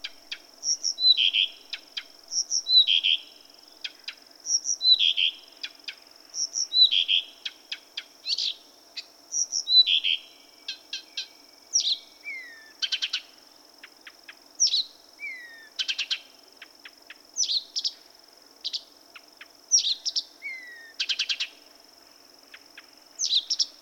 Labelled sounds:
Blyth's Reed Warbler (Acrocephalus dumetorum)